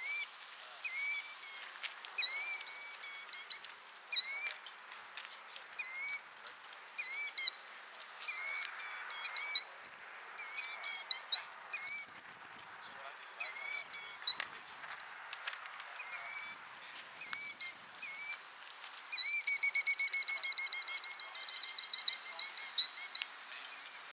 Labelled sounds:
Killdeer (Charadrius vociferus)